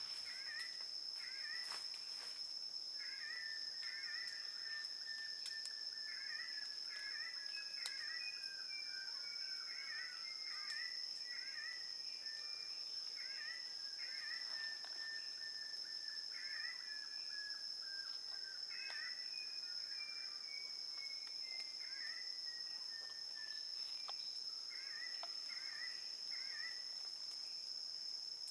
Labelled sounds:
Yellow-browed Camaroptera (Camaroptera superciliaris)
- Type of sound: song
- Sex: male
- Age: adult
- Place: Mbam et Djerem National Park, WCS research station for Chimpanzee studies, main camp, Cameroon
- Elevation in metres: 750
- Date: 2019-03-04 08:00
- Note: Male heard on forest interior in a place with a very dark understory